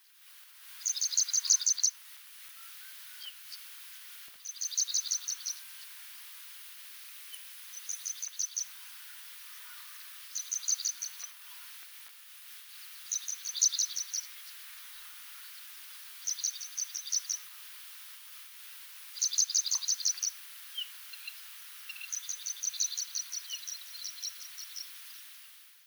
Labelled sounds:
Paddyfield Pipit (Anthus rufulus)
- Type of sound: song
- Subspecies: rufulus
- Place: That Luang Tai, Vientiane Prefecture, Laos
- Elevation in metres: 170
- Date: 2020-04-10 08:00
- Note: Single bird singing in flight